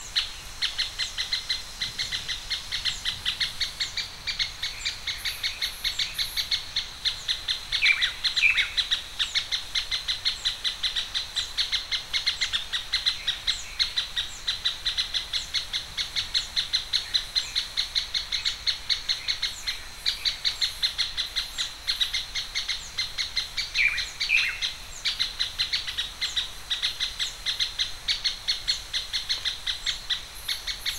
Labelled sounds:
Striated Softtail (Thripophaga macroura)
- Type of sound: call
- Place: Boa Nova humid area, Bahia, Brazil
- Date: 2004-02-05 17:00
- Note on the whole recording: ID certainty 80%. (Archiv. tape 308 side A track 34 seq. B)